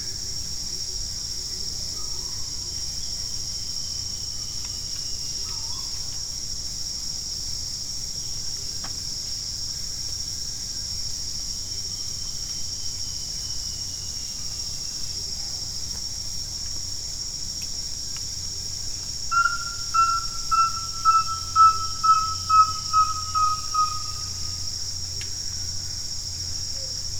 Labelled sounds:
Rusty-belted Tapaculo (Liosceles thoracicus)
- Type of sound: song